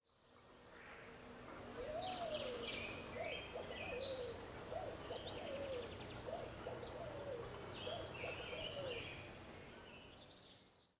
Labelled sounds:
Red-billed Pigeon (Patagioenas flavirostris)
- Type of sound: song
- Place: La Fortuna, San Carlos, Provincia de Alajuela, Costa Rica
- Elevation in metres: 360
- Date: 2017-11-17 07:30
- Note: SennheiserME66-K6/ZOOM H2n ; High Pass Filter 300Hz 6db